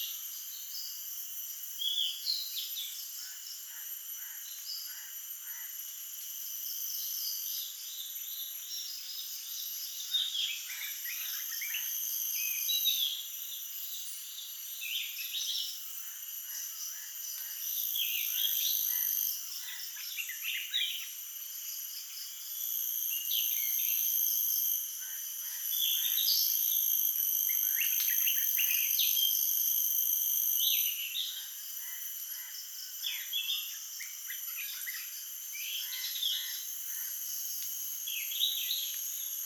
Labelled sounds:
Yellow-rumped Flycatcher (Ficedula zanthopygia)